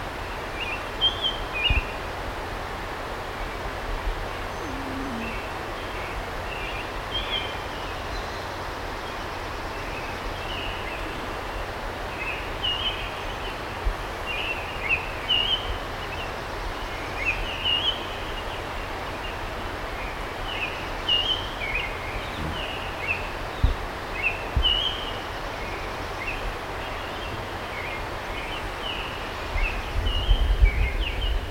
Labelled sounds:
Baltimore Oriole (Icterus galbula)
- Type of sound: song